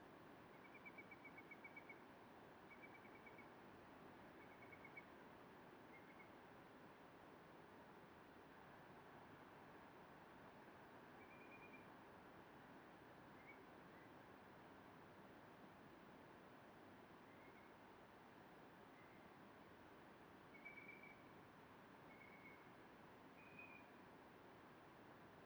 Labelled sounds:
Eurasian Whimbrel (Numenius phaeopus)
- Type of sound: flight call
- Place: Trédrez-Locquémeau, Côtes-d'Armor, Bretagne, France
- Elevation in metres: 10
- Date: 2019-04-29 01:30